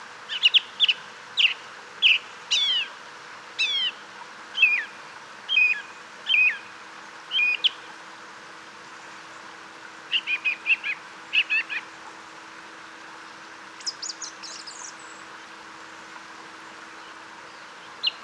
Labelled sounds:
Song Thrush (Turdus philomelos)
- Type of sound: song